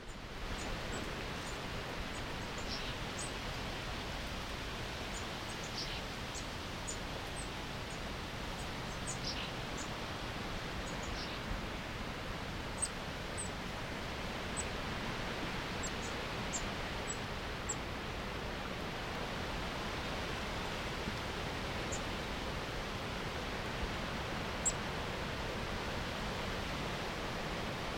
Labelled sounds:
Black-capped Chickadee (Poecile atricapillus)
- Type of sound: call
- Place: Lake Frances, Pondera County, Montana, United States
- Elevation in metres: 1200
- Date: 2015-09-27 16:00